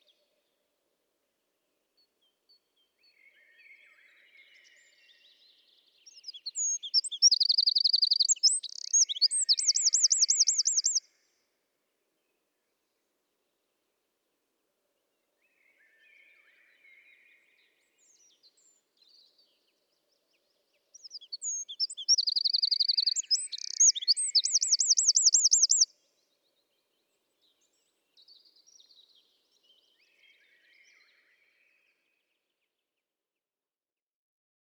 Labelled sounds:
Eurasian Wren (Troglodytes troglodytes)
- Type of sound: song